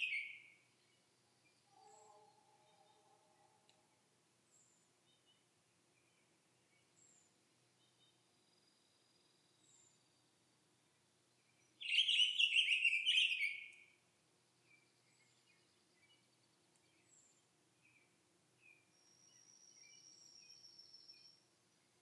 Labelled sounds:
Pine Grosbeak (Pinicola enucleator)